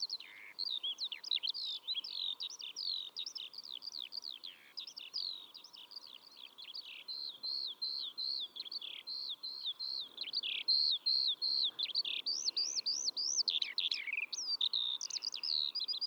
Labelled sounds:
Eurasian Skylark (Alauda arvensis)
- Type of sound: song